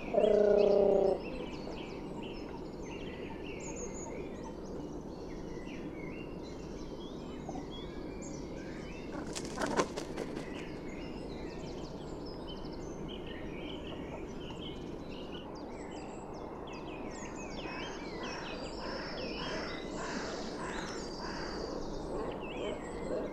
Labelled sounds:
Great Cormorant (Phalacrocorax carbo)
- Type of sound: call